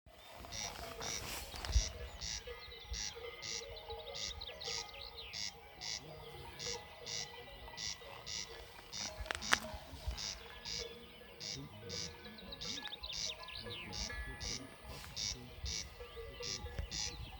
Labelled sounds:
Corn Crake (Crex crex)
- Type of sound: song
- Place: Wildhaus, Toggenburg, Sankt Gallen, Switzerland
- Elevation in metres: 1165
- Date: 2022-06-11 09:45